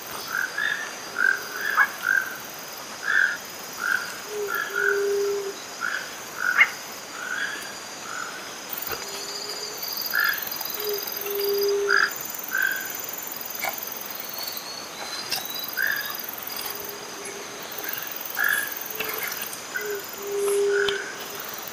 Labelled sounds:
Toco Toucan (Ramphastos toco)
- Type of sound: song
- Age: adult
- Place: Silvânia, Goiás, Floresta Nacional de Silvânia., Brazil
- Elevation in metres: 950
- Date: 2022-03-11 9:30